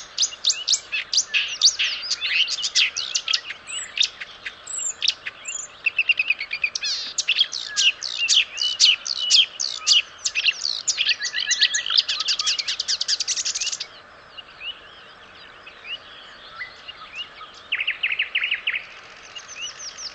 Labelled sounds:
Marsh Warbler (Acrocephalus palustris)
- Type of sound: song